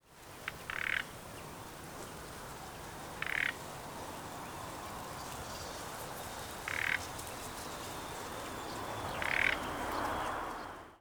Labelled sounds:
Common Nightingale (Luscinia megarhynchos)
- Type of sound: call
- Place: Bages, Aude, Occitanie, France
- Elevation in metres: 0
- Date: 2016-08-27 12:10